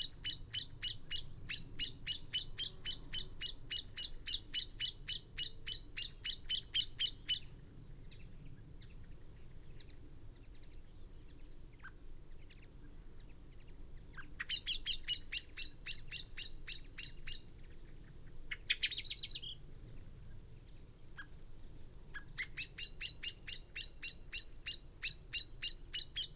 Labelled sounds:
Common Blackbird (Turdus merula)